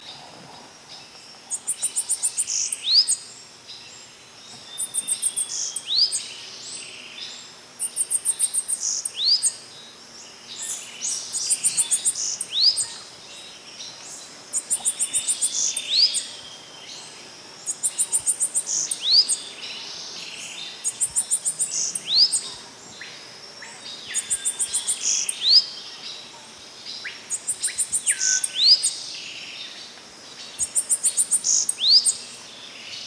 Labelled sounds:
Bananaquit (Coereba flaveola)
- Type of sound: song
- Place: Rio Grande area, Bolivar, Venezuela
- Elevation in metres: 100
- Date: 2002-07-23 06:00
- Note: ID certainty 100%. (Archiv. tape 151 side A track 1 seq. A)